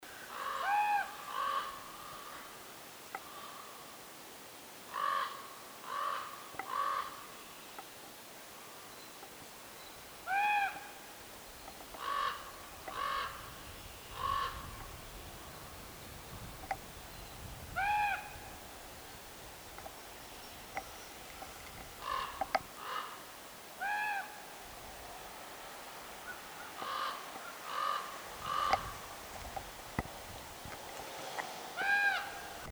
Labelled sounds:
Northern Raven (Corvus corax)
- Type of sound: call
- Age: juvenile
- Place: Kinross Charter Township, Chippewa County, Michigan, United States
- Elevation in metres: 220
- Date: 2016-04-29 13:00
- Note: Adult and young ravens on this recording. Adult at 0:4.75 and young at 0:10.15 In a pine forest around feeders area. This seems a fledgling Raven calling. Editing: None. Equipment: Olympus WS-822 digital recorder with Audio-technica ATR 6550 shotgun